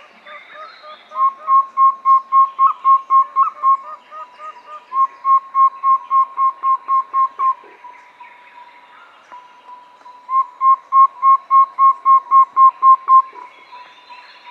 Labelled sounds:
White-spotted Flufftail (Sarothrura pulchra)
- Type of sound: song